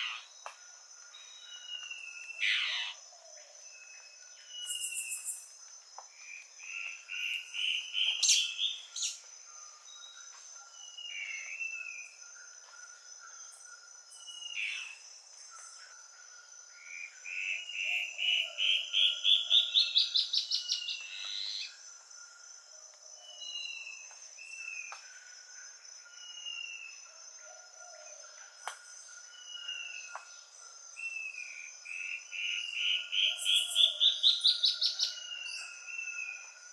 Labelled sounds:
Dusky-throated Antshrike (Thamnomanes ardesiacus)